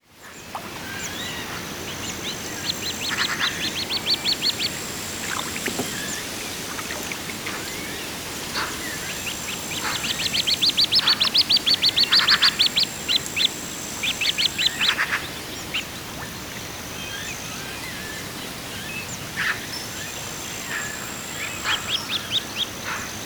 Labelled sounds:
Little Grebe (Tachybaptus ruficollis)
- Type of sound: alarm call
- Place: Marjal dels Moros (Sagunt), Valencia, Comunidad Valenciana, Spain
- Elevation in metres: 0
- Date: 2020-06-23 08:24